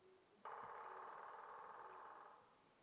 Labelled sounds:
Black Woodpecker (Dryocopus martius)
- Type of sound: drumming
- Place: Stolowe Mts. NP, Radków, kłodzki, Województwo dolnośląskie, Poland
- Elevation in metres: 700
- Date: 2022-03-02 6:55
- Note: long